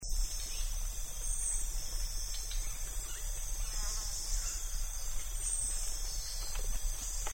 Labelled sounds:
Asian Brown Flycatcher (Muscicapa dauurica)
- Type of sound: call
- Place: Johor, Panti Forest Reserve, Bunker Trail, Malaysia
- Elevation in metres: 20
- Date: 2010-10-26 07:44
- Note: Single bird, while foraging. Two high-pitched calls